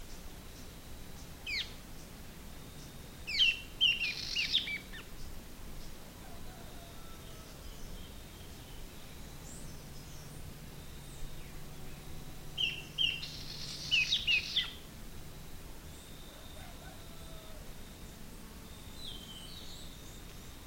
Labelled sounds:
Klages's Antbird (Drymophila klagesi)
- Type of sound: song
- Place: Ocaña, Agua de la Virgen, Cerro de la virgen, Norte de Santander, Colombia
- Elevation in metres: 1600
- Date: 2005-07-28 6:21